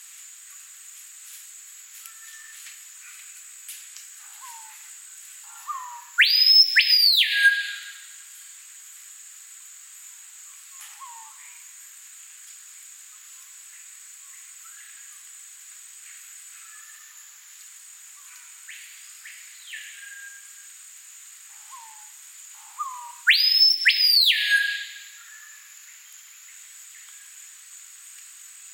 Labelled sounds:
Screaming Piha (Lipaugus vociferans)
- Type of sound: call
- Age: adult
- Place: Upper Takutu-Upper Essequibo, Guyana
- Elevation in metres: 90
- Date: 2020-01-26 09:00
- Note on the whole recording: Natural vocalizations from single individual 8 meters overhead, perched 3 meters from main tree trunk in mid-storey forest